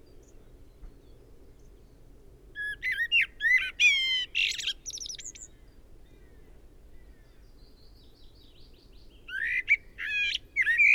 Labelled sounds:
Common Blackbird (Turdus merula)
- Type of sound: song